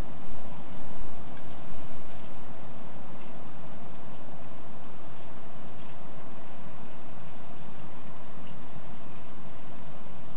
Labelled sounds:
Tawny Owl (Strix aluco)